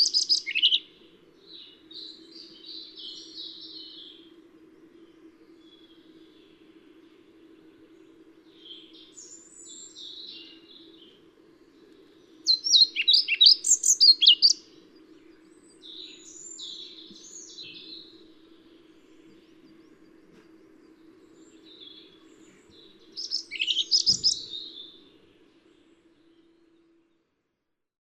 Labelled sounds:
European Pied Flycatcher (Ficedula hypoleuca)
- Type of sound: song